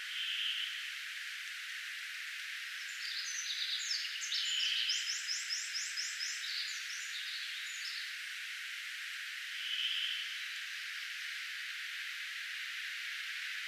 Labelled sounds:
Olive-backed Pipit (Anthus hodgsoni)
- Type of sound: song